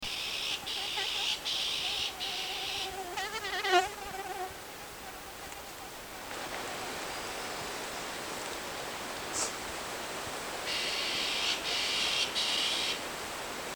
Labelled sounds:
Red-capped Coua (Coua ruficeps)
- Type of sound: call
- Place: Mahajanga Province; Ankarafantsika National Park, Madagascar
- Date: 1993-11-02
- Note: Previously published on AVoCet as AV10351. Certainty: 100%. ID determined by: seen well calling. GPS: estimate. alarm